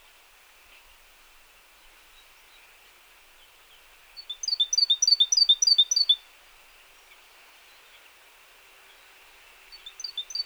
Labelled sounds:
Great Tit (Parus major)
- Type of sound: song